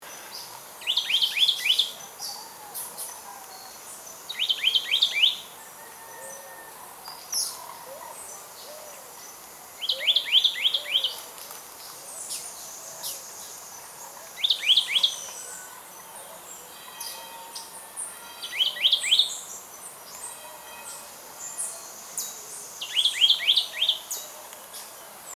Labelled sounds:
Jamaican Vireo (Vireo modestus)
- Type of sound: song
- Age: adult
- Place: Hotel Mockingbird Hill, Drapers, Portland Parish, Jamaica
- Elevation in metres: 130
- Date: 2023-02-12 07:00
- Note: About 15m away in manicured hotel grounds surrounded by forest